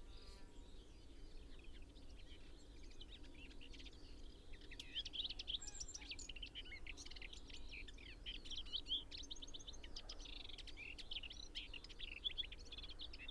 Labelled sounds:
Lesser Whitethroat (Curruca curruca)